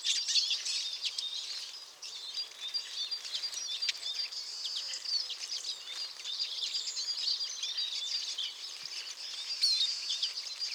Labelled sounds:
Lesser Redpoll (Acanthis cabaret)